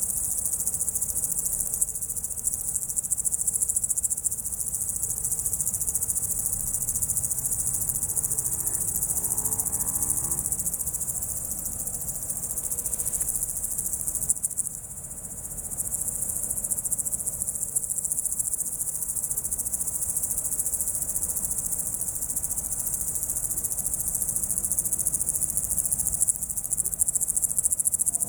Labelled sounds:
Upland Green Bush-cricket (Tettigonia cantans)
- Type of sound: calling song